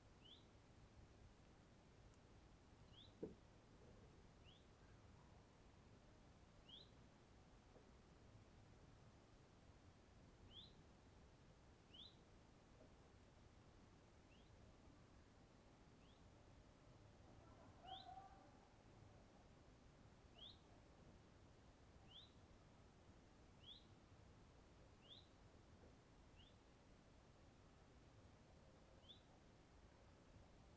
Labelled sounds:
Common Chiffchaff (Phylloscopus collybita)